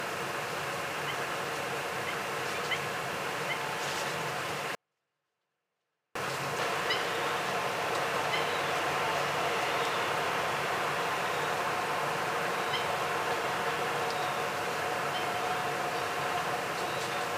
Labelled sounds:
Black-winged Stilt (Himantopus himantopus)
- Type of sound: nocturnal flight call
- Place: Montpellier, Hérault, Occitanie, France
- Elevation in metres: 40
- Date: 2022-06-10 00:49